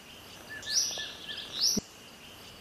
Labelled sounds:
Yellow-olive Flatbill (Tolmomyias sulphurescens)
- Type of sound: call
- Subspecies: sulphurescens
- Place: PN Iguacu, Parana state, Brazil
- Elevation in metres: 220
- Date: 2023-11-21 9:44
- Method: in the hand